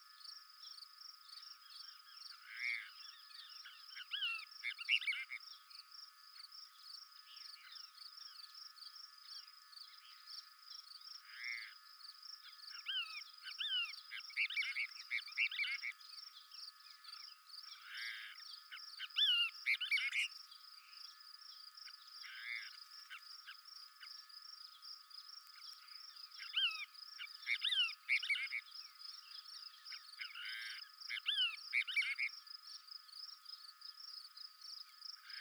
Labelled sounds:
Cassin's Kingbird (Tyrannus vociferans)